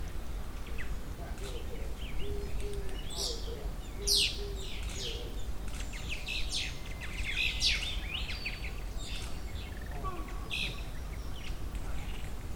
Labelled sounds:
White-browed Laughingthrush (Pterorhinus sannio)
- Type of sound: call